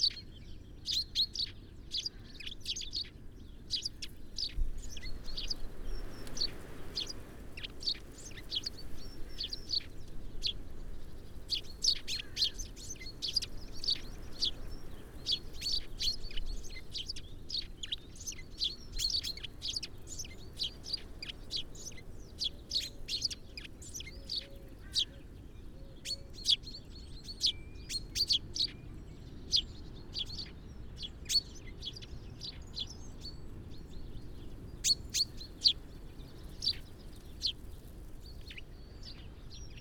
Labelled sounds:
Eurasian Tree Sparrow (Passer montanus)
- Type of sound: call